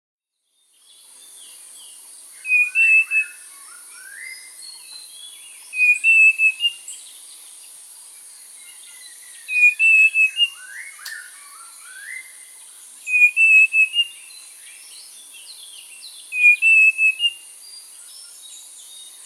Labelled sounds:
Large Niltava (Niltava grandis)
- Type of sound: song
- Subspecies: decipiens
- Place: Fraser's Hill, Pahang, Malaysia
- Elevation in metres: 1200
- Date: 2019-09-12 07:00